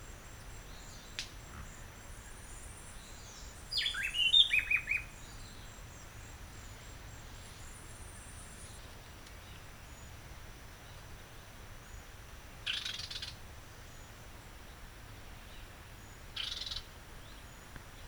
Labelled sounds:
Bay Wren (Cantorchilus nigricapillus)